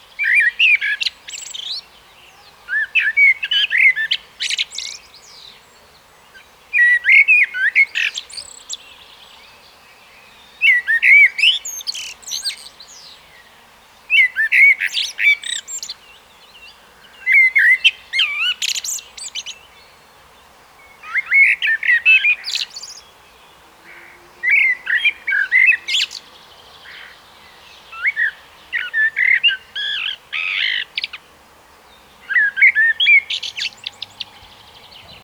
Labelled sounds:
Common Blackbird (Turdus merula)
- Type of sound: song